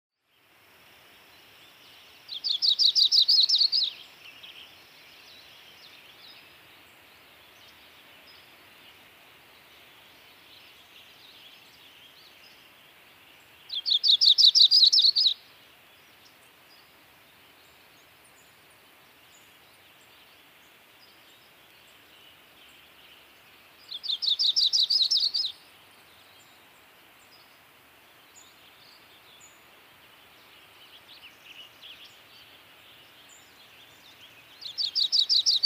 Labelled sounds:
Audubon's Warbler (Setophaga auduboni)
- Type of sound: song
- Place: Grand Teton National Park, Death Canyon Trail, Teton County, Wyoming, United States
- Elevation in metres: 2200
- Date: 2015-06-01 07:31
- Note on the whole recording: high in evergreens